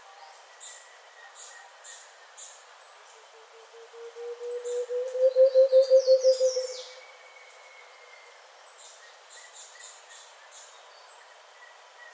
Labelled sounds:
Variegated Antpitta (Grallaria varia)
- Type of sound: song